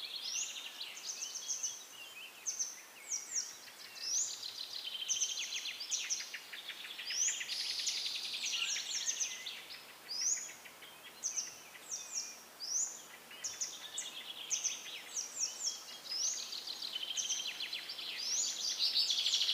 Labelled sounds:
Grey Wagtail (Motacilla cinerea)